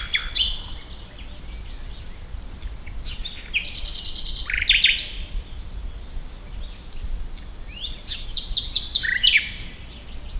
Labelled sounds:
Common Nightingale (Luscinia megarhynchos)
- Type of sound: song